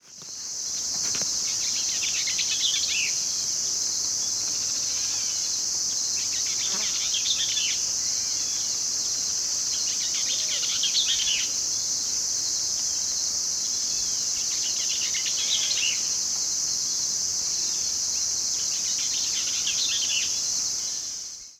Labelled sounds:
Bell's Vireo (Vireo bellii)
- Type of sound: song
- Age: adult
- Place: Quivira NWR - 115th Ave, Stafford Cty, Kansas, United States
- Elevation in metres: 550
- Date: 2020-09-02 8:31
- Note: natural vocalization from a bushy road edge